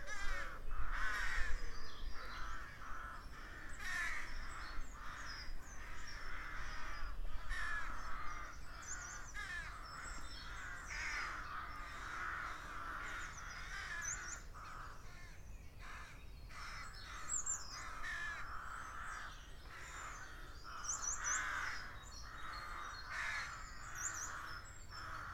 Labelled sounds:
Rook (Corvus frugilegus)
- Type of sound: call